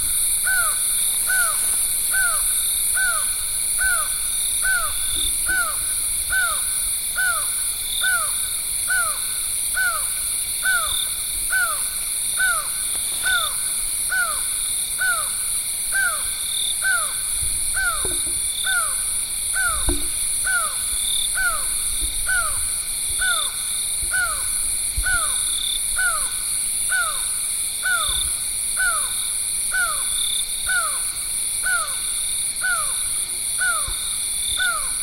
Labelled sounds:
Laughing Falcon (Herpetotheres cachinnans)
- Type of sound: song